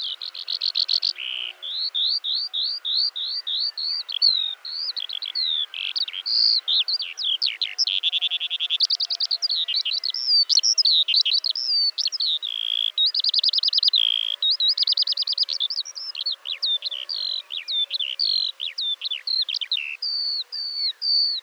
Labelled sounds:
Eurasian Skylark (Alauda arvensis)
- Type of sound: song